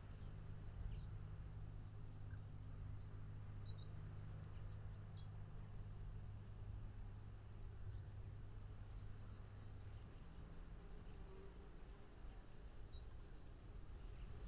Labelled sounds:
Eurasian Wren (Troglodytes troglodytes)
- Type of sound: subsong